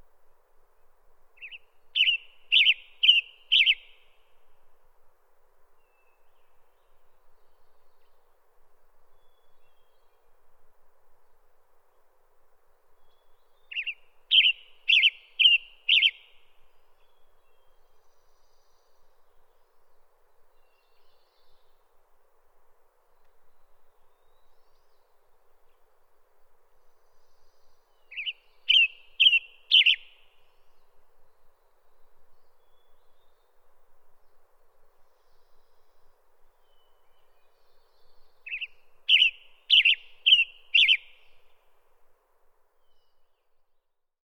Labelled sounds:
Western Tanager (Piranga ludoviciana)
- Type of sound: song